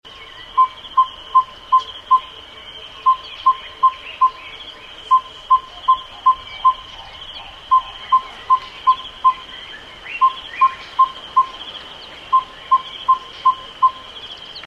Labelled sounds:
Yellow-rumped Tinkerbird (Pogoniulus bilineatus)
- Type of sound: Call
- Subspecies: bilineatus
- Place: Futululu Park, South Africa
- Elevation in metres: 30
- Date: 2010-01-07 6:33